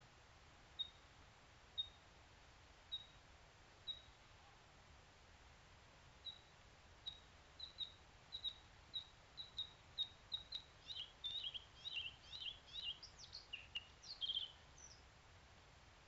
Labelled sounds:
Bluethroat (Luscinia svecica)
- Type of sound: song
- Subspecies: volgae
- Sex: male
- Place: Poretskiy rayon, Chuvashia, Russian Federation
- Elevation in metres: 80
- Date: 2013-04-20 21:30